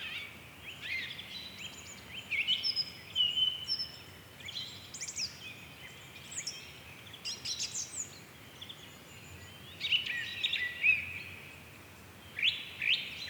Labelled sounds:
Song Thrush (Turdus philomelos)
- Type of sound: song